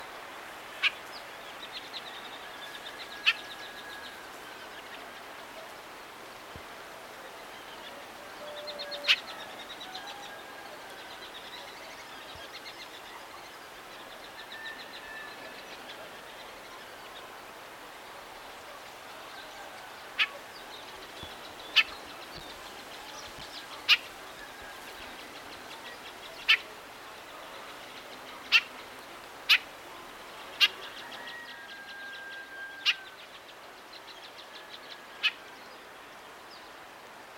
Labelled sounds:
Cape Verde Warbler (Acrocephalus brevipennis)
- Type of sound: call
- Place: Achada Fazenda, Santa Cruz, Cape Verde
- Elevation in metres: 10
- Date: 2022-04-16 06:40